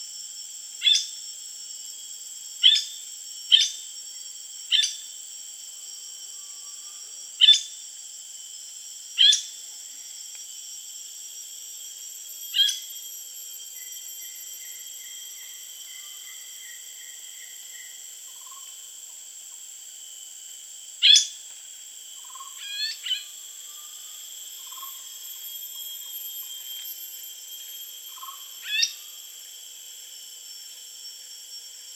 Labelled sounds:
Buff-vented Bulbul (Iole crypta)
- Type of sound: call
- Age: adult
- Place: Taman Negara, Sungai Relau, Merapoh, Pahang, Malaysia
- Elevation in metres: 180
- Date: 2023-06-16 16:30